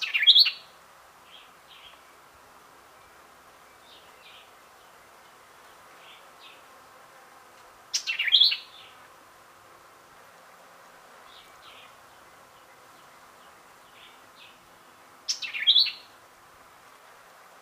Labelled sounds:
White-eyed Vireo (Vireo griseus)